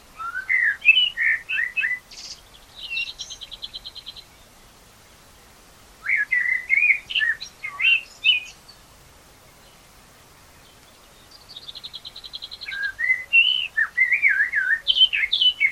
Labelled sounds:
Common Blackbird (Turdus merula)
- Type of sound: song